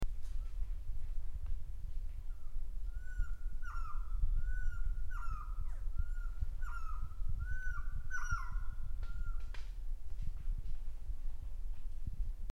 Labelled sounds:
White-tipped Quetzal (Pharomachrus fulgidus)
- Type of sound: song
- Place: Sierra Nevada de Santa Marta, Magdalena, Colombia
- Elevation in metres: 1600
- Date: 2008-01-30 10:15
- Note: Bird(s) not seen, this time. What a very beautiful song, I cut one out here. Savour it! Its increase in volume is natural, not because of turning the mic